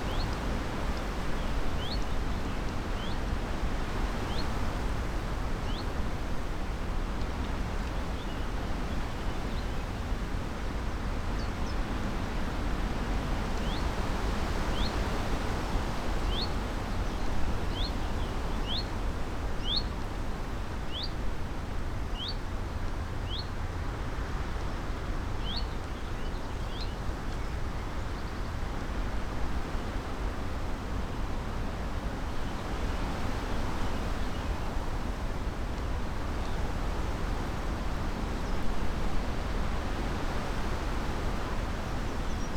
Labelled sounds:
Common Chiffchaff (Phylloscopus collybita)